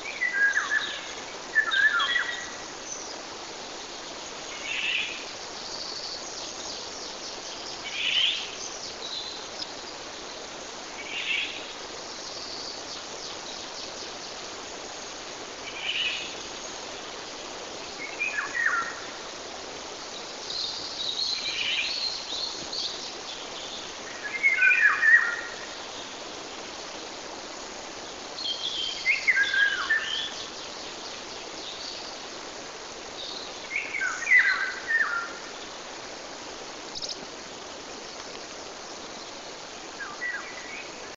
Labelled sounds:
Eurasian Golden Oriole (Oriolus oriolus)